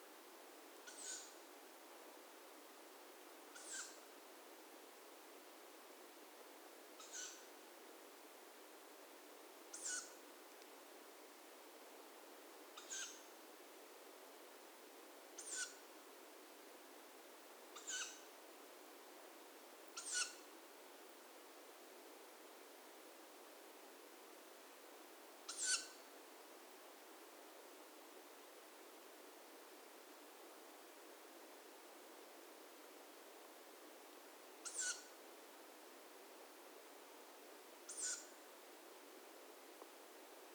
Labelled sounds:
Tawny Owl (Strix aluco)
- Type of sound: begging call